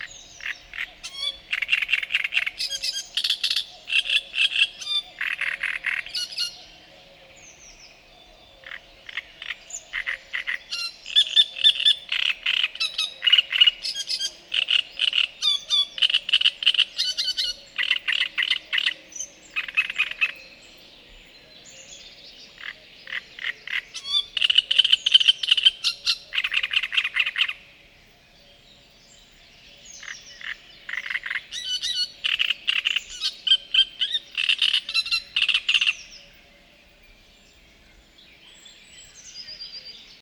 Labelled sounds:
Great Reed Warbler (Acrocephalus arundinaceus)
- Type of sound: song